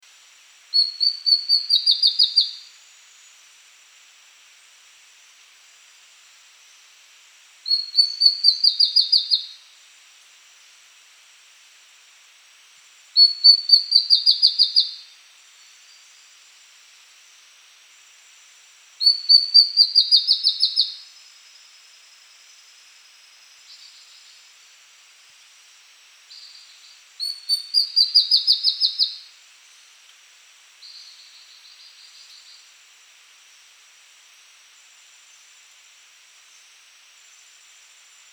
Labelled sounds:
Dull-mantled Antbird (Sipia laemosticta)
- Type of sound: song
- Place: Cerro Pirre (middle), Panama
- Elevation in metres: 600
- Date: 2016-12-12